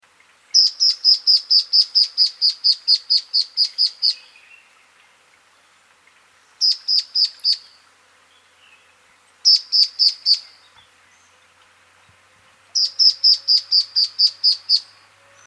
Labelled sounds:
Tawny-flanked Prinia (Prinia subflava)
- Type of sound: call
- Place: Harenna Forest, Bale Mnts, Ethiopia
- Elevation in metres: 2400
- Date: 2015-12-15